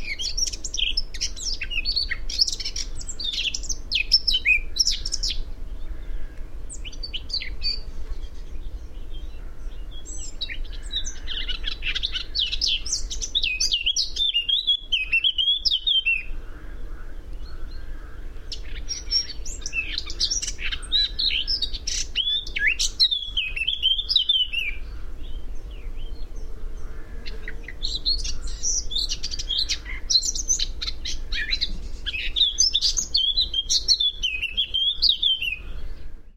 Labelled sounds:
Eurasian Blackcap (Sylvia atricapilla)